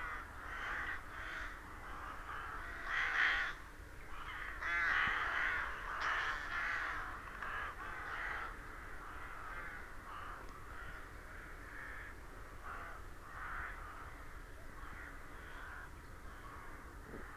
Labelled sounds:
Rook (Corvus frugilegus)